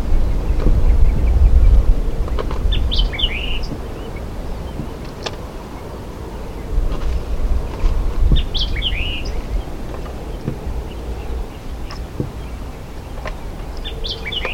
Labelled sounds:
White-eyed Vireo (Vireo griseus)
- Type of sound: song